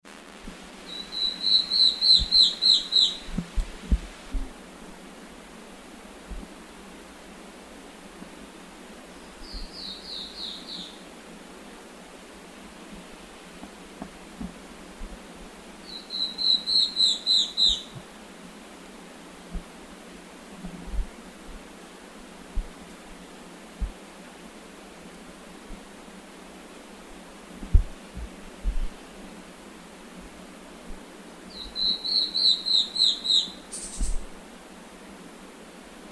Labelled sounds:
Star-throated Antwren (Rhopias gularis)
- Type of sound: call, song
- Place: Juquitiba, São Paulo, Brazil
- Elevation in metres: 700
- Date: 2011-04-14 07:00